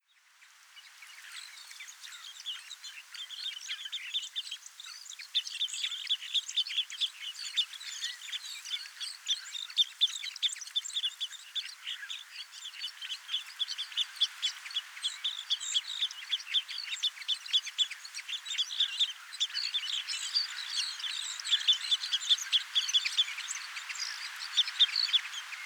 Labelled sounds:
Parrot Crossbill (Loxia pytyopsittacus)
- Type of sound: flight call, song
- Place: Bergen aan Zee, Bergen, Noord-Holland, Netherlands
- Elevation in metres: 10
- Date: 2018-03-04 11:30